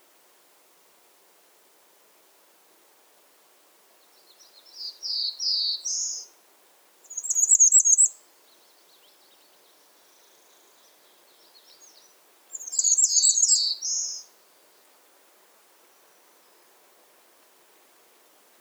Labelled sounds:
Bay-breasted Warbler (Setophaga castanea)
- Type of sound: song